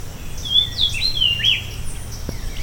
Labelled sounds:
Spot-breasted Wren (Pheugopedius maculipectus)
- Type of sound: masl approx song
- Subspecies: petersi
- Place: Caño Negro Widlife Refuge, Alajuela, Costa Rica
- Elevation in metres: 30
- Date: 2022-04-16 09:00